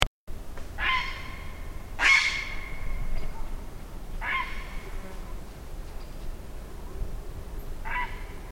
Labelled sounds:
Grey Heron (Ardea cinerea)
- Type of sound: call
- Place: Dußlingen, Baden-Württemberg, Germany
- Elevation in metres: 430
- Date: 2011-07-15 19:55
- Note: 2 1st-year birds flying over, probably to night roost